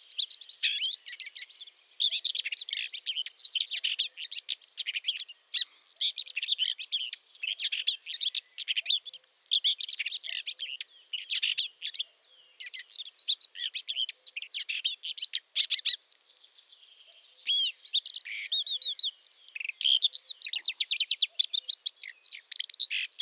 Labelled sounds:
Red-backed Shrike (Lanius collurio)